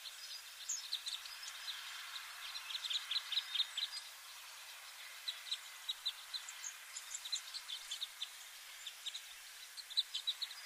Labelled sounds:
Red Crossbill (Loxia curvirostra)